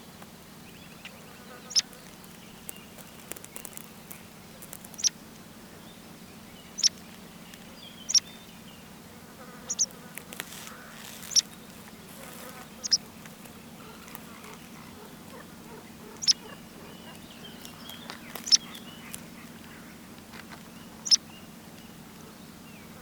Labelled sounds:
White Wagtail (Motacilla alba)
- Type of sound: call